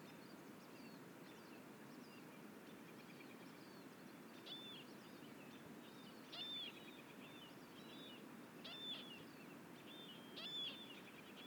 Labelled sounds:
Marbled Murrelet (Brachyramphus marmoratus)